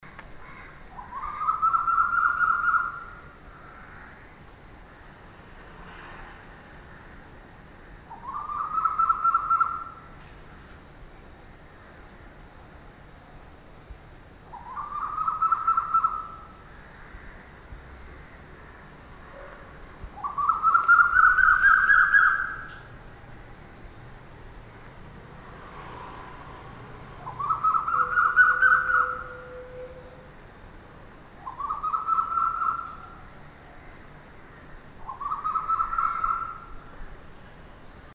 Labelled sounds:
Asian Koel (Eudynamys scolopaceus)
- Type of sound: call
- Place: Praia de Calangute, North Goa, Goa, India
- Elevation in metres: 20
- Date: 2017-12-16 06:30
- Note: Same bird as XC400193. Still dark